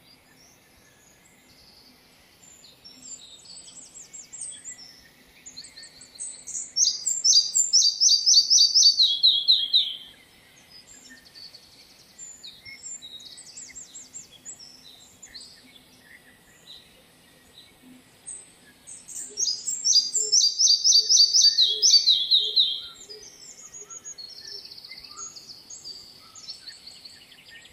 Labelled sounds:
Red-breasted Flycatcher (Ficedula parva)
- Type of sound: song